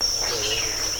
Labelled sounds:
Squirrel Cuckoo (Piaya cayana)
- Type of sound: call
- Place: Pousada o Pantaneiro, Transpantaneira Hwy., Mato Grosso, Brazil
- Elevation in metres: 110
- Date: 1993-11-17
- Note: Very brief